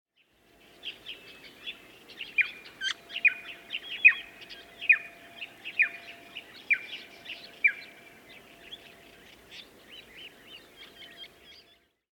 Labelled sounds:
Singing Honeyeater (Gavicalis virescens)
- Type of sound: call
- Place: White Cliffs, Central Darling Shire Council, New South Wales, Australia
- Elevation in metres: 160
- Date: 2020-08-24 07:30